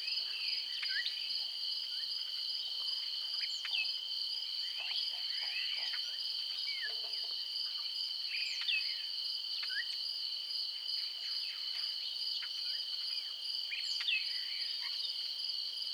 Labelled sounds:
Hooded Oriole (Icterus cucullatus)